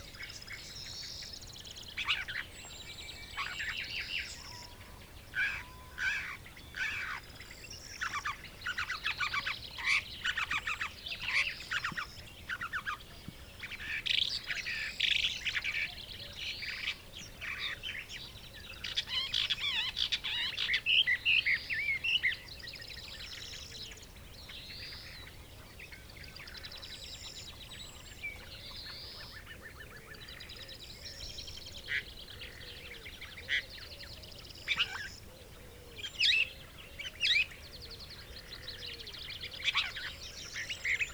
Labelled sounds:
Woodchat Shrike (Lanius senator)
- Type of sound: song